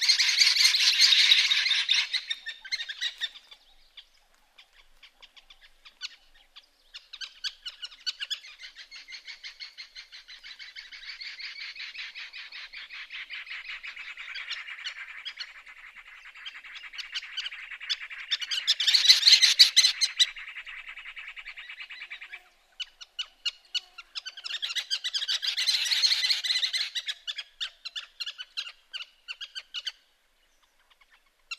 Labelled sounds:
Brown Babbler (Turdoides plebejus)